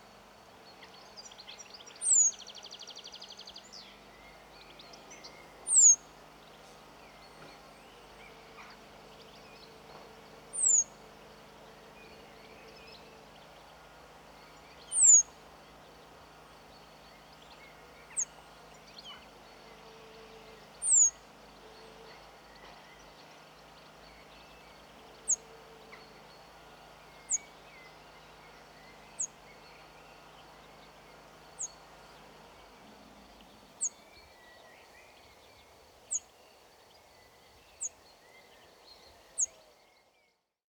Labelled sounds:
Cirl Bunting (Emberiza cirlus)
- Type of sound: call